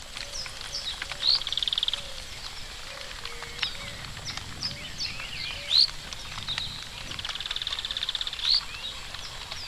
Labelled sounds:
White-winged Swallow (Tachycineta albiventer)
- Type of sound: call
- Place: Villa Lola area, Bolivar, Venezuela
- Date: 2003-08-06 17:00
- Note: ID certainty 100%. (Archiv. tape 176 side B track 28 seq. A)